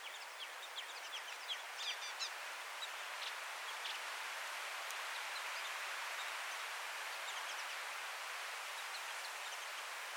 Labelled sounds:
Brown-headed Nuthatch (Sitta pusilla)
- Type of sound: call